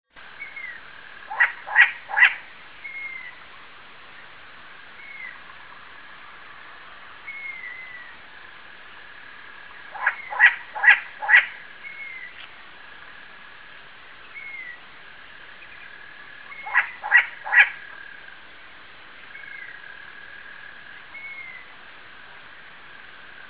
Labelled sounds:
Long-eared Owl (Asio otus)
- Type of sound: begging call, call
- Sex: female
- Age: juvenile
- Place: Sveti Iliya, Strelcha, Pazardzhik Province, Bulgaria
- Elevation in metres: 480
- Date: 2013-06-16 21:33